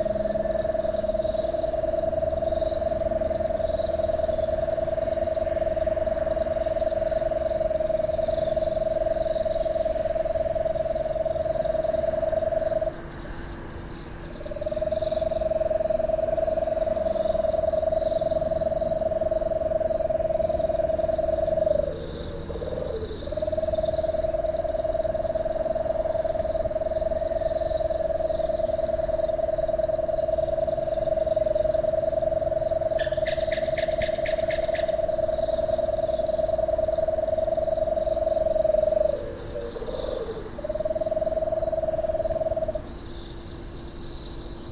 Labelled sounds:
Lesser Nighthawk (Chordeiles acutipennis)
- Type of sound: song